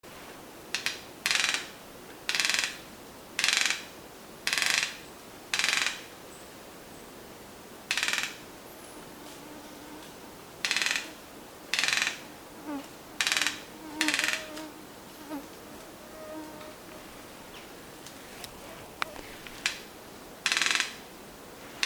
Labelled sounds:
Black-billed Mountain Toucan (Andigena nigrirostris)
- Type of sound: song
- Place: Andes, Antioquia, Mesenia Santa Ines, Colombia
- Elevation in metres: 2600
- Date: 2014-06-20 09:30